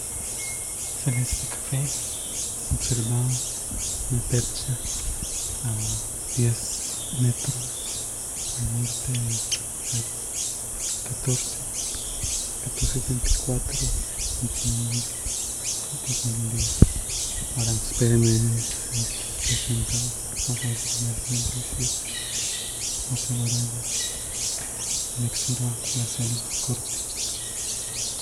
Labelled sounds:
Long-billed Hermit (Phaethornis longirostris)
- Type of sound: song